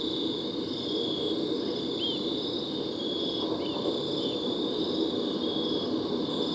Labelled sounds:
Rose-breasted Grosbeak (Pheucticus ludovicianus)
- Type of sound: nocturnal flight call
- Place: Elkins Park, PA, United States
- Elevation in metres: 60
- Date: 2023-09-30 23:13